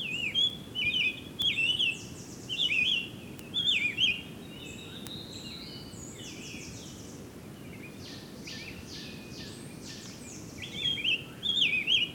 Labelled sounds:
Plumbeous-backed Thrush (Turdus reevei)
- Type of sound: song